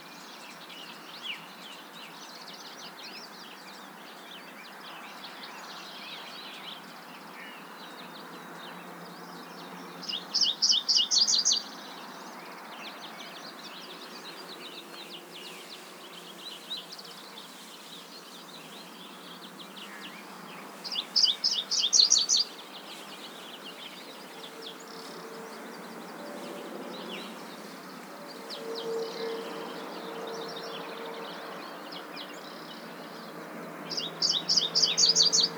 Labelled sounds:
MacGillivray's Warbler (Geothlypis tolmiei)
- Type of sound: song